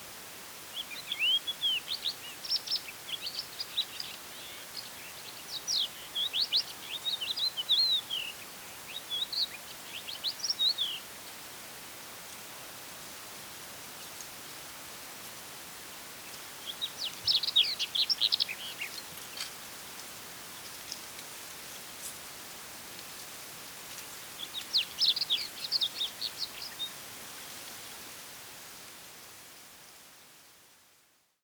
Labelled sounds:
Thekla's Lark (Galerida theklae)